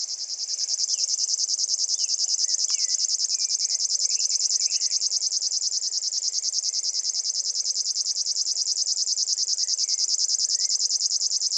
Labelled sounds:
River Warbler (Locustella fluviatilis)